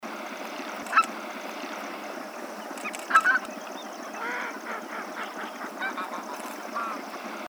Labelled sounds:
Greater White-fronted Goose (Anser albifrons)
- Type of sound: flight call
- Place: Makhana, Kutch, Gujarat, India
- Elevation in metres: 130
- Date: 2014-01-19 18:23
- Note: Two flight calls of either Greater White-fronted or Lesser White-fronted Goose. There were four of the former and two adult of the latter flying together. See Discussion for ID